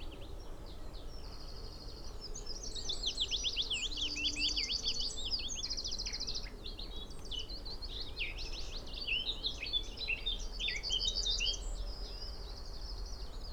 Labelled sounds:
Eurasian Blackcap (Sylvia atricapilla)
- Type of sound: song